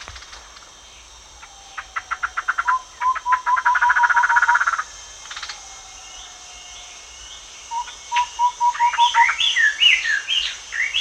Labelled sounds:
Grey-hooded Babbler (Cyanoderma bicolor)
- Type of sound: song